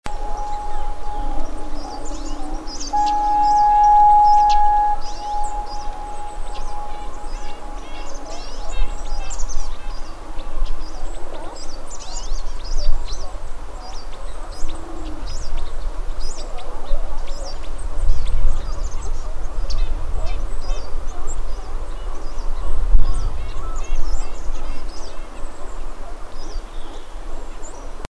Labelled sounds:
Pine Siskin (Spinus pinus)
- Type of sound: call
- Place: Rocky Point Bird Observatory, Metchosin, Vancouver Island, BC, Canada
- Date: 2012-09-03 08:04
- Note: A strange call. Possibly from a HY bird. Recorded on a Marantz PMD661 recorder using a Sennheiser ME66 microphone